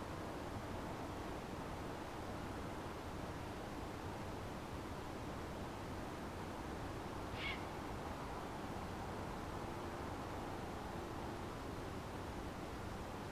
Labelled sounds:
Grey Heron (Ardea cinerea)